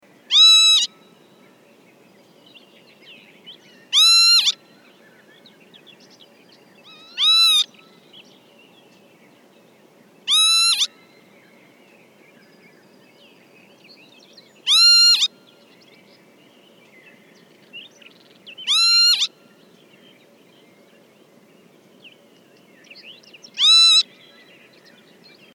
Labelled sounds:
Northern Lapwing (Vanellus vanellus)
- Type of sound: alarm call
- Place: Hudiksvall County, Gävleborgs län, Sweden
- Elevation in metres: 20
- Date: 2021-06-16 02:24